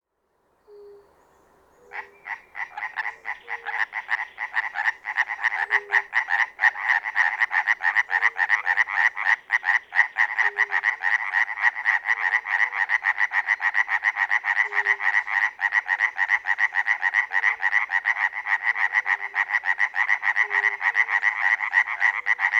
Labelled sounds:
Common Tree Frog (Hyla arborea)
- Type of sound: advertisement call
- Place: Dojlidy Ponds, Białystok, Podlaskie Voivodeship, Poland
- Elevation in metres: 140
- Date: 2016-05-02 20:30